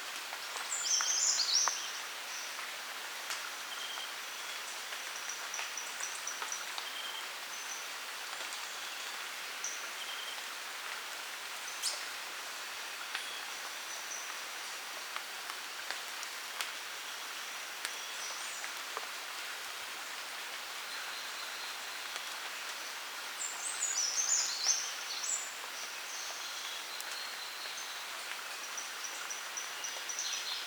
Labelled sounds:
Choco Vireo (Vireo masteri)
- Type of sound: song